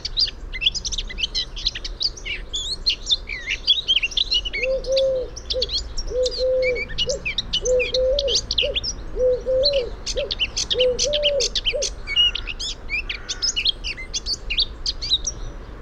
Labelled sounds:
Eurasian Blackcap (Sylvia atricapilla)
- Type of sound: song